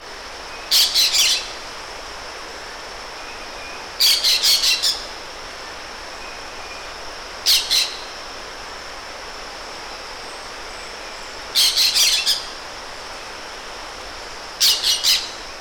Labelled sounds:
Orange-chinned Parakeet (Brotogeris jugularis)
- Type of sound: call
- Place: Rio Frio road, Merida, Venezuela
- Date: 2000-07-25 08:00
- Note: ID certainty 90%. (Archiv. tape 112 side A track 23 seq. A)